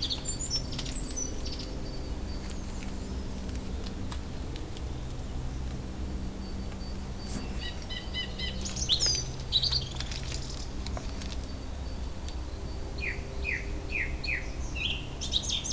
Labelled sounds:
Song Thrush (Turdus philomelos)